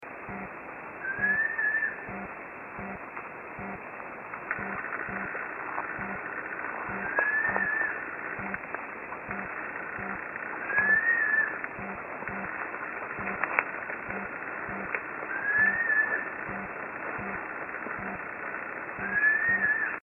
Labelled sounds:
Rufous-tailed Flatbill (Ramphotrigon ruficauda)
- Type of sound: song
- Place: Ome Ecological Station, Purite River, Amazonas dep. 70 Km N of Leticia, Colombia
- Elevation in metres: 110
- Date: 2009-07-01